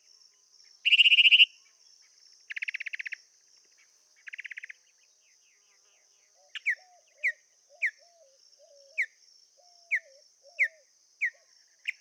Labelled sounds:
Northern Mockingbird (Mimus polyglottos)